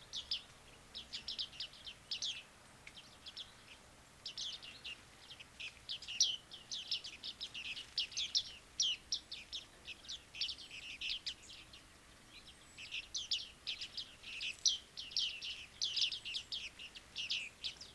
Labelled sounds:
Bearded Reedling (Panurus biarmicus)
- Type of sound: call